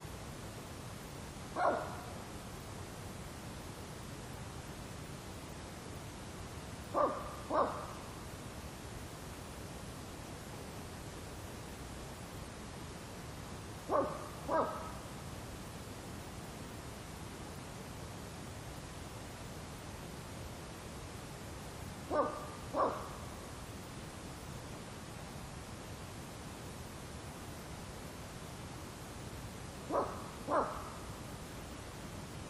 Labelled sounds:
Ural Owl (Strix uralensis)
- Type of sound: call
- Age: adult
- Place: Oravská Lesná, Námestovo District, Žilina Region, Slovakia
- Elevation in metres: 800
- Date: 2022-03-01 22:00
- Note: automatic recording